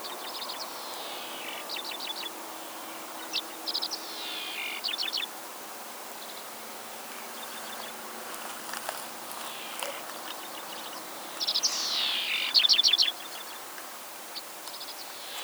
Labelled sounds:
Puna Pipit (Anthus brevirostris)